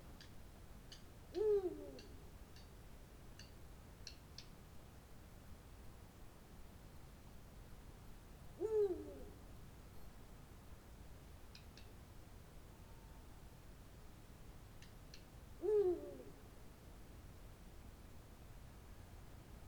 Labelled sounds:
Eurasian Eagle-Owl (Bubo bubo)
- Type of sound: song